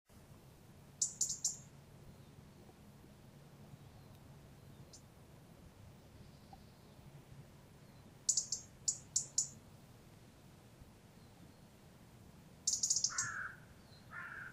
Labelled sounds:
European Robin (Erithacus rubecula)
- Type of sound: call
- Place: Oder-Spree (near Spreenhagen), Brandenburg, Germany
- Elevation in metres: 40
- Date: 2018-10-07 06:47